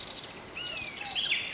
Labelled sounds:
Common Buzzard (Buteo buteo)
- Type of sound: song
- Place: PN Ria Formosa, Lacém, Tavira, Faro, Portugal
- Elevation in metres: 0
- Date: 2019-05-04 20:32